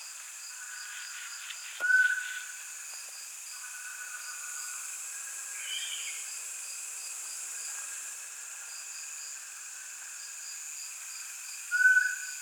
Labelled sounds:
Sulawesi Scops Owl (Otus manadensis)
- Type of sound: call